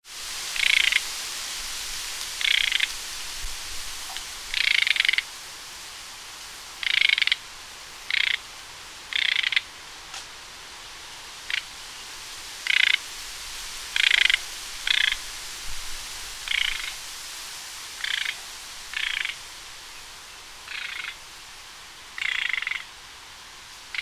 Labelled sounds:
Great Reed Warbler (Acrocephalus arundinaceus)
- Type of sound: alarm call
- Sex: male
- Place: Gmina Stary Brus (near Stary Brus), Włodawa County, Lublin Voivodeship, Poland
- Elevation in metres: 170
- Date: 2014-06-30 14:00